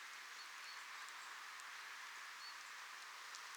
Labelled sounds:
Common Chiffchaff (Phylloscopus collybita)
- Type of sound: call
- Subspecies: tristis
- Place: Herblay, Val-d'Oise, Île-de-France, France
- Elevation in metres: 20
- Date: 2019-11-24 08:30